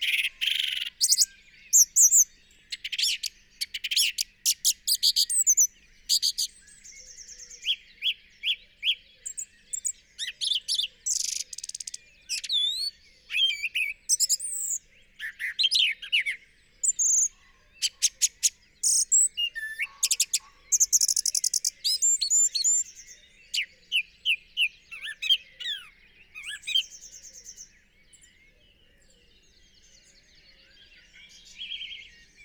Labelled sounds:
Song Thrush (Turdus philomelos)
- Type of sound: song